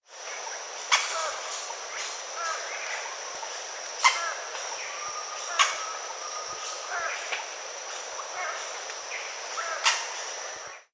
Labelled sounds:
Peruvian Recurvebill (Syndactyla ucayalae)
- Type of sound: call
- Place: Pantiacolla Lodge, Madre de Dios, Peru
- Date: 2009-07-27 09:00
- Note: ID certainty 100%. (Archiv. tape 545 side A track 56 seq. A)